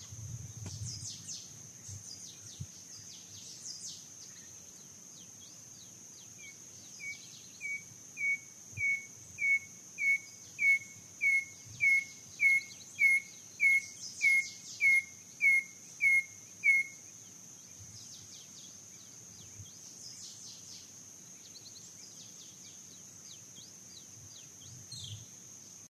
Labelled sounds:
Stripe-breasted Wren (Cantorchilus thoracicus)
- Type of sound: song